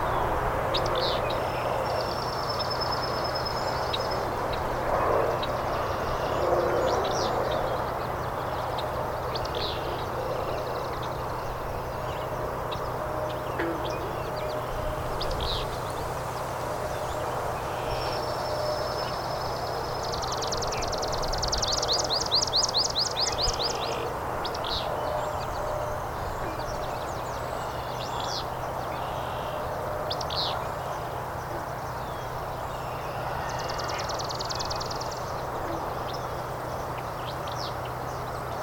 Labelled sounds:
Willow Flycatcher (Empidonax traillii)
- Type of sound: call